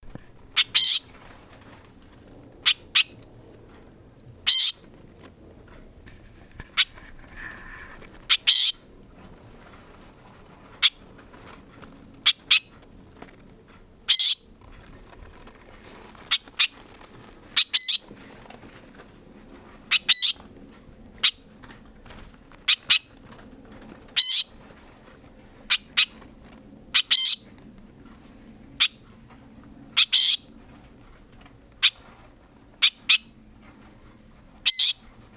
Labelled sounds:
Garden Warbler (Sylvia borin)
- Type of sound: call
- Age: juvenile
- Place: Meijendel, Zuid-Holland, Netherlands
- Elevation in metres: 0
- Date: 2016-07-09 11:00